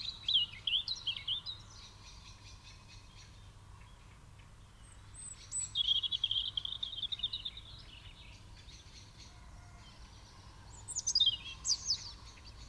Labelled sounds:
European Robin (Erithacus rubecula)